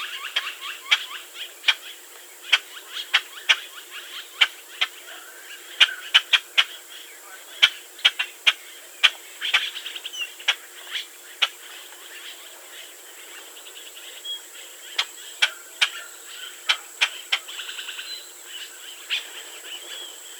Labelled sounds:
Great-tailed Grackle (Quiscalus mexicanus)